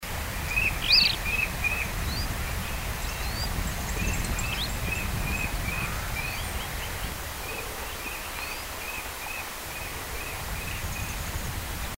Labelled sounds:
Olive Bee-eater (Merops superciliosus)
- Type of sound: song
- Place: Isalo National Park, Isalo, Madagascar
- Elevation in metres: 800
- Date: 2013-11-09 05:30